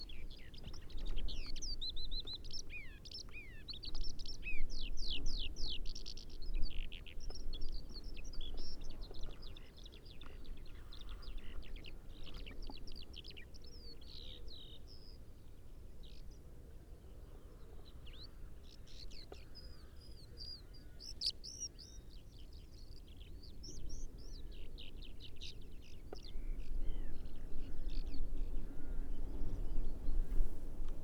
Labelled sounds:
Eurasian Skylark (Alauda arvensis)
- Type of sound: song
- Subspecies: arvensis
- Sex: male
- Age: adult
- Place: Ryedale District (near West Lutton), North Yorkshire, England, United Kingdom
- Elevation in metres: 90
- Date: 2021-03-14 08:20
- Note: Skylark song ... dpa 4060s in parabolic to MixPre3 ... not edited ... background noise ... descending